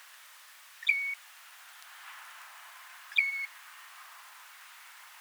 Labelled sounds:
Loggerhead Shrike (Lanius ludovicianus)
- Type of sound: call
- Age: adult
- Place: Sand Hollow, Morrow County, Oregon, United States
- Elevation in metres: 340
- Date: 2022-04-06 11:48